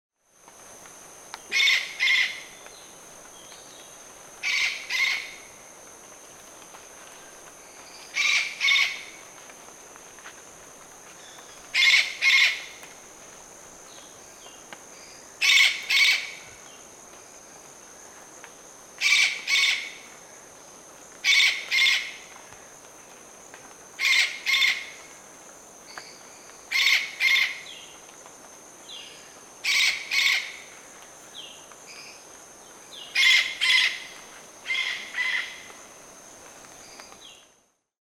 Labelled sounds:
Eclectus Parrot (Eclectus roratus)
- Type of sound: call
- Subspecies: solomonensis
- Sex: male
- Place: Near Tohei, Kunua District, Autonomous Region of Bougainville, Papua New Guinea
- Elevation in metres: 200
- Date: 2019-10-18 08:30